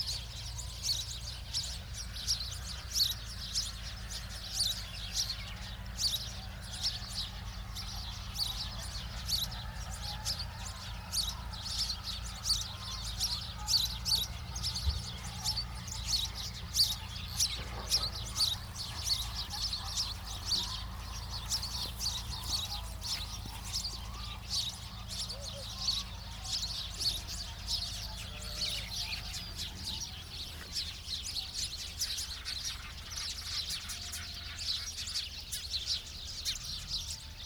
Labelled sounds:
House Sparrow (Passer domesticus)